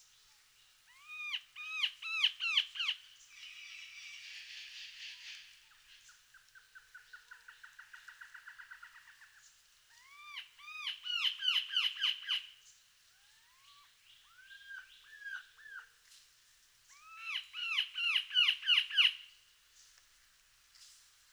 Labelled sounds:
Citreoline Trogon (Trogon citreolus)
- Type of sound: song